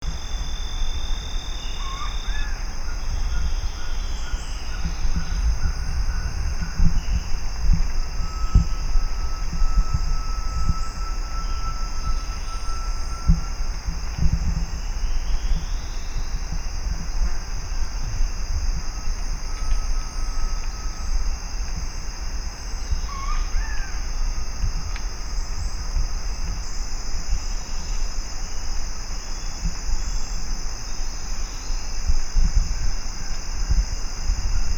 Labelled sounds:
Scaly-breasted Woodpecker (Celeus grammicus)
- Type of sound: song
- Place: Ramal Seringal Cachoeira, Xapuri, Acre, Brazil
- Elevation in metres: 260
- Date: 2013-06-25 07:00